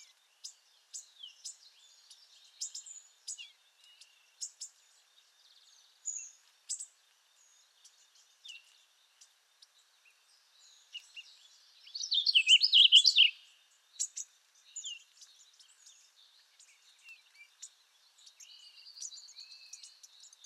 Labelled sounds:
American Bushtit (Psaltriparus minimus)
- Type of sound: call